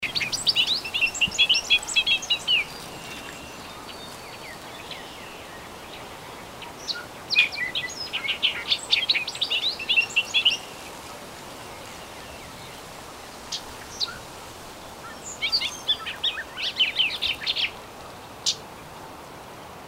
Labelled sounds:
Bobolink (Dolichonyx oryzivorus)
- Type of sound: song
- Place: United States Standifer Gap Marsh, Chattanooga, Tennessee, United States
- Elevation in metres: 700
- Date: 2012-04-22